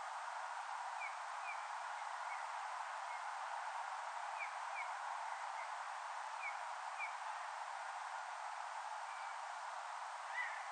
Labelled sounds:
Eurasian Jay (Garrulus glandarius)
- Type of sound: call